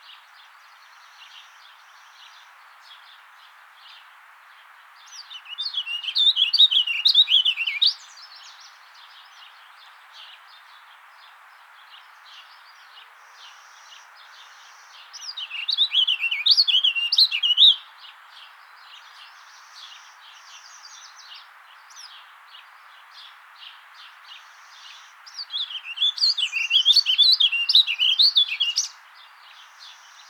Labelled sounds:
Warbling Vireo (Vireo gilvus)
- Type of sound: song